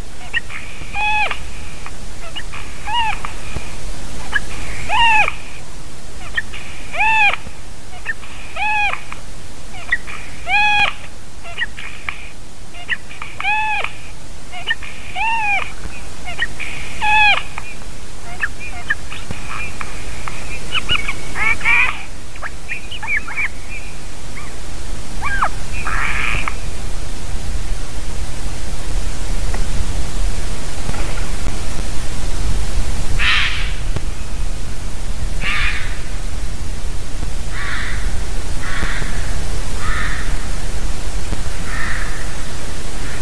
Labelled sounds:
Eurasian Jay (Garrulus glandarius)
- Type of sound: song